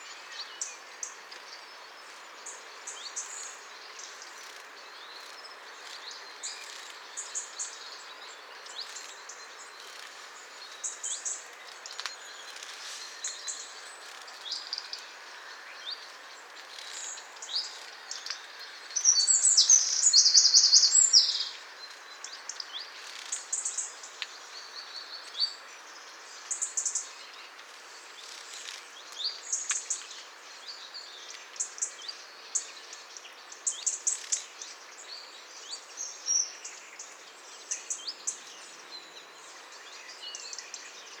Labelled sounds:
Common Chiffchaff (Phylloscopus collybita)
- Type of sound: flight call, wing beats
- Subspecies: tristis
- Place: Herblay, Val-d'Oise, Île-de-France, France
- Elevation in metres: 20
- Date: 2019-11-24 08:30